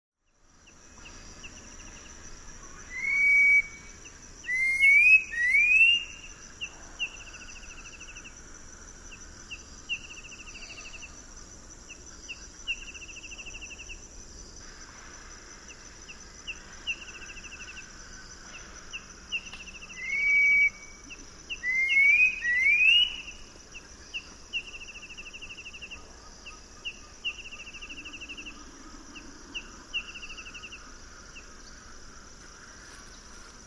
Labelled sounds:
Fraser's Rufous Thrush (Stizorhina fraseri)
- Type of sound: song
- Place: Mabira forest, Uganda
- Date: 2022-06-13 09:00